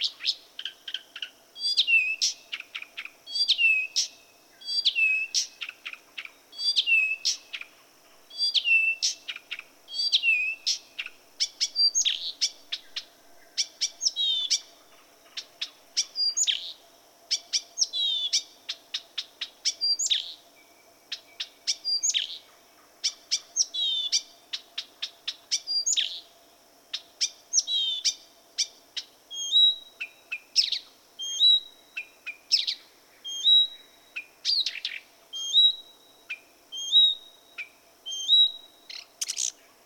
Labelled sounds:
Blyth's Reed Warbler (Acrocephalus dumetorum)